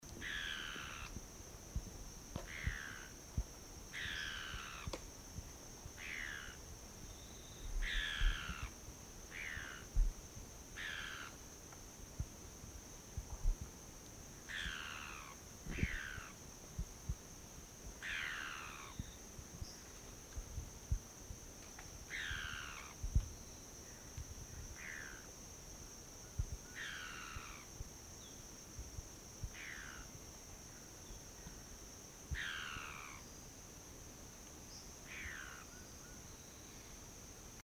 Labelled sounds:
Bicolored Antbird (Gymnopithys bicolor)
- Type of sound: call
- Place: 2.7km E Alto Tambo, Esmeraldas, Ecuador
- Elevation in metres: 890
- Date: 1997-07-28 07:55
- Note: Natural calls from a pair about 1.5m up in humid submontane forest